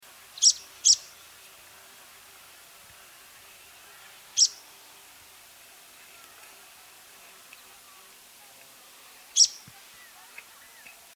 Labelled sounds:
Cut-throat Finch (Amadina fasciata)
- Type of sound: call
- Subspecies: alexanderi
- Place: Filtu area, Oromia, Ethiopia
- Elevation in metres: 1400
- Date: 2015-12-18